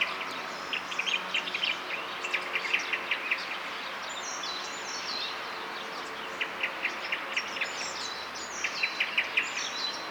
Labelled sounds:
Common Blackbird (Turdus merula)
- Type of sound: call